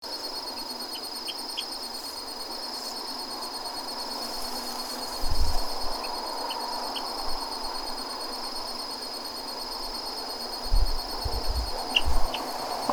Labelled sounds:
Rufous-sided Crake (Laterallus melanophaius)
- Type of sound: call
- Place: Monte Alegre, Telêmaco Borba, Paraná, Brazil
- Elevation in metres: 850
- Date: 2014-07-15 16:00